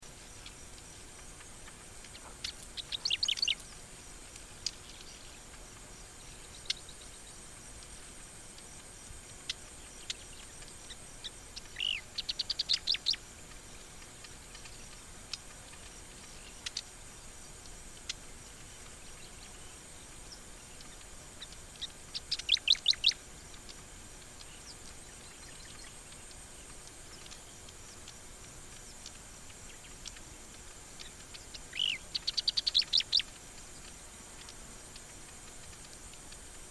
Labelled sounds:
Striated Grassbird (Megalurus palustris)
- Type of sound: song
- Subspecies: toklao
- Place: Boeng Prek Lapouv, Near Takeo, Cambodia
- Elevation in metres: 5
- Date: 2011-02-12 06:00